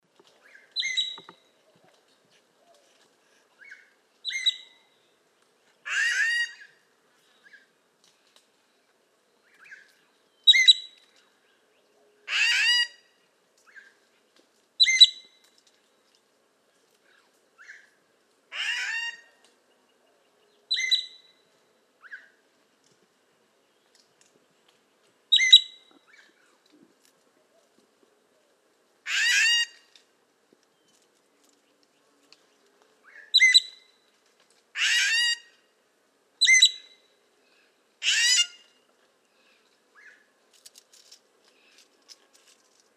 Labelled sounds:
Mexican Cacique (Cassiculus melanicterus)
- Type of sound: call
- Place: Pichilingue Road, Sinaloa, Mexico
- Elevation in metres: 100
- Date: 2019-04-18 10:04
- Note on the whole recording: from high in a big tree